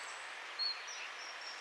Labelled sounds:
Common Chiffchaff (Phylloscopus collybita)
- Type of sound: call
- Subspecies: tristis
- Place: Herblay, Val-d'Oise, Île-de-France, France
- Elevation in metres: 20
- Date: 2019-11-24 08:30